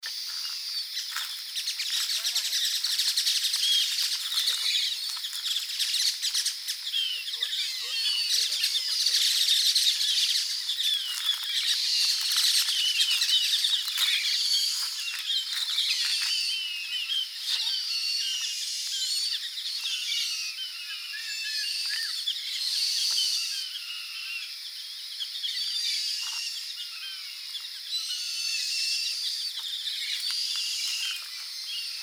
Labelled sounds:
White-throated Laughingthrush (Pterorhinus albogularis)
- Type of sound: alarm call, call, fight call
- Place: pangot uttarakhand, India
- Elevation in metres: 2200
- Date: 2016-04-05 13:00
- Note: flock of 30+ laughing thrushes fighting with each other